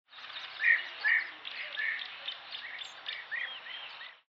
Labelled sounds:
European Bee-eater (Merops apiaster)
- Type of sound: call
- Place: Kilimanjaro Golf and Wildlife Estate, Usa River, Arusha, Tanzania
- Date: 2019-10-28 10:30